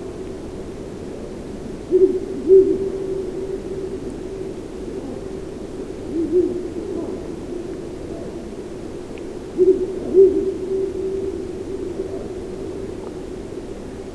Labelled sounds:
Ural Owl (Strix uralensis)